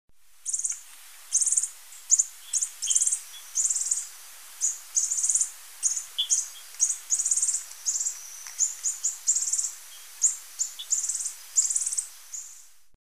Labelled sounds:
Violet-tailed Sylph (Aglaiocercus coelestis)
- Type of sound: call
- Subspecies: coelestis
- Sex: female
- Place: Pichincha: Mindo area, Ecuador
- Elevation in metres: 1400